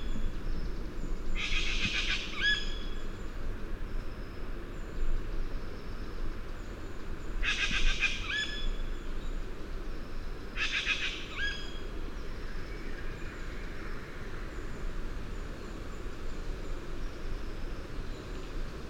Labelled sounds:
White-winged Magpie (Urocissa whiteheadi)
- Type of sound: call